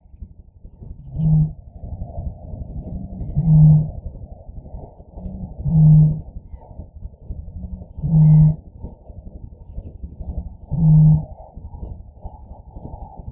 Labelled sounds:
Eurasian Bittern (Botaurus stellaris)
- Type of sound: song
- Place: Moorlinse Buch, Berlin., Germany
- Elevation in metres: 50
- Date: 2013-05-09 08:00